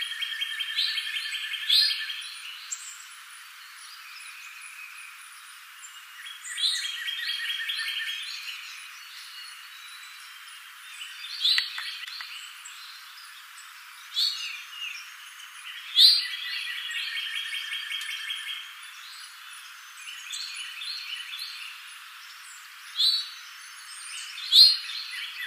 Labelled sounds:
Eastern Towhee (Pipilo erythrophthalmus)
- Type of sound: call